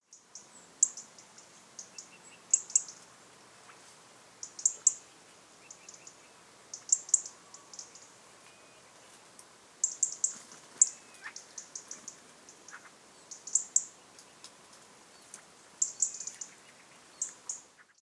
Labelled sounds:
European Robin (Erithacus rubecula)
- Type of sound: call
- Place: Yumurtalık Lagünleri Milli Parkı (Halep çamı ormanı), Adana, Turkey
- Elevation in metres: 0
- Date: 2020-12-27 15:10